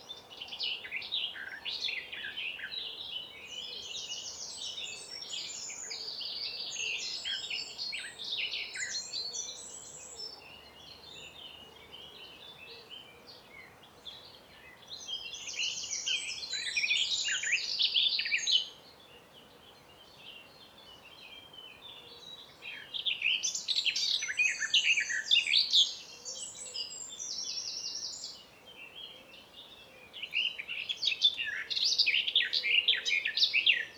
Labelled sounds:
Garden Warbler (Sylvia borin)
- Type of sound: song